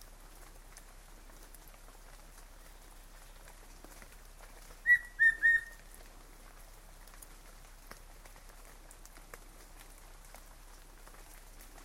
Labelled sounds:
Bay Antpitta (Grallaria capitalis)
- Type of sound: song